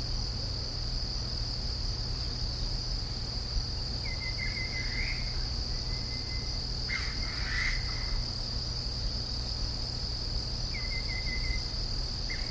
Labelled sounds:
Taiwan Bamboo Partridge (Bambusicola sonorivox)